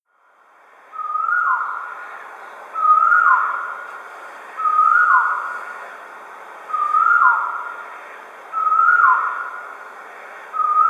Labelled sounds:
Asian Koel (Eudynamys scolopaceus)
- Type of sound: song
- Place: Kong Krid Resort, Tambon Muang Yai, Amphoe Wiang Kaen, Chang Wat Chiang Rai, Thailand
- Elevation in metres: 360
- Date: 2023-02-11 23:05